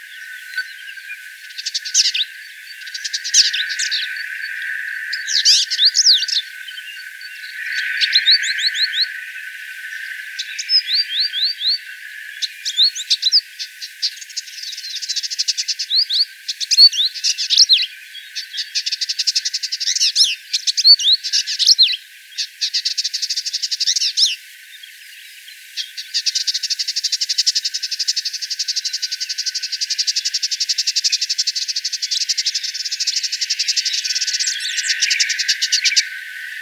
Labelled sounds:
Village Indigobird (Vidua chalybeata)
- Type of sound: call
- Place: Bothaville, Lejweleputswa, Free State, South Africa
- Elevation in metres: 1300
- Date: 2019-01-29 10:00
- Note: Male bird calling from wire perch